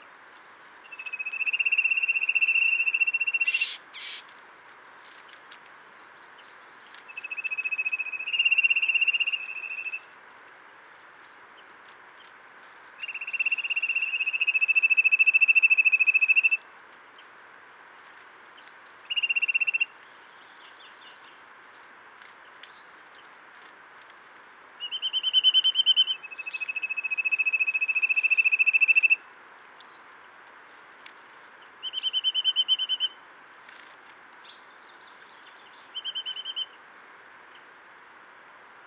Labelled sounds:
Corsican Nuthatch (Sitta whiteheadi)